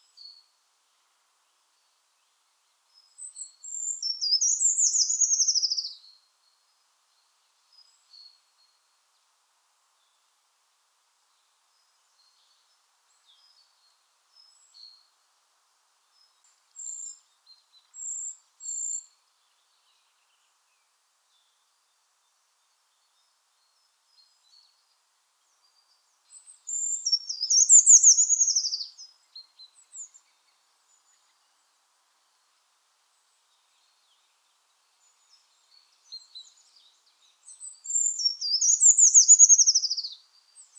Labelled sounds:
Eurasian Treecreeper (Certhia familiaris)